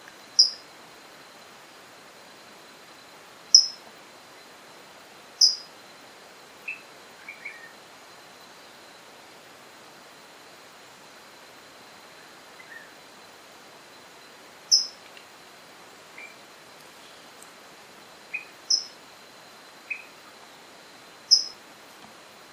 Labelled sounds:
Flavescent Warbler (Myiothlypis flaveola)
- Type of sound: call
- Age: adult
- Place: Santa Rita do Novo Destino, Goiás, Chácara Jayrson, Brazil
- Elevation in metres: 500
- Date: 2022-04-21 6:39